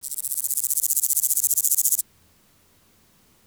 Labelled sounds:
Lesser Mottled Grasshopper (Stenobothrus stigmaticus)
- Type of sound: calling song
- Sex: male
- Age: adult
- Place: N.P.Veluwezoom, Beekhuizerhei, Netherlands
- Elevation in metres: 85
- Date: 1992-09-09
- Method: studio recording